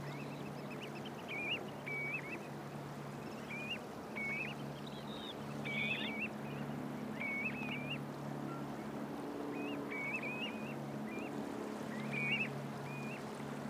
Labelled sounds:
Common Ringed Plover (Charadrius hiaticula)